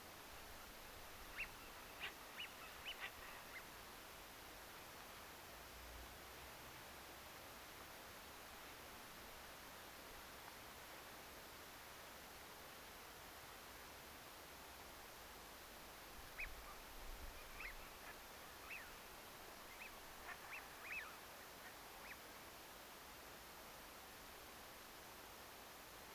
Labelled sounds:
Eurasian Wigeon (Mareca penelope)
- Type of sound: flight call, nocturnal flight call
- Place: Tjele, Viborg Municipality, Central Denmark Region, Denmark
- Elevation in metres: 10
- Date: 2021-09-18 20:30
- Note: Woice with a coarse, snorting ""rrah" sound. A migration sound I suppose